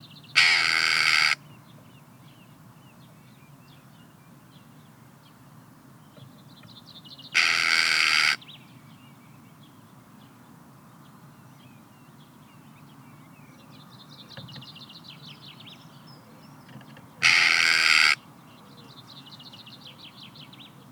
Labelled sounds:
Western Jackdaw (Coloeus monedula)
- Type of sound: alarm call
- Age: adult
- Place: Great Britain (near Hessay), York, England, United Kingdom
- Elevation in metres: 20
- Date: 2021-04-26 06:00
- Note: alarm to Carrion Crow (Corvus corone) perched near nest